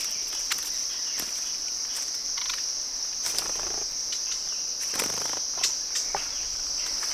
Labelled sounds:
Dark-fronted Babbler (Dumetia atriceps)
- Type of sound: call
- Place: Sinharaja Research Center, Sabaragamuwa Province, Sri Lanka
- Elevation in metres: 480
- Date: 2016-12-03 13:30